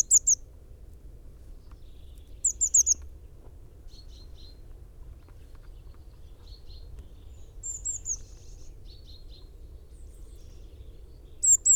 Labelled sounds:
Eurasian Blue Tit (Cyanistes caeruleus)
- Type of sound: call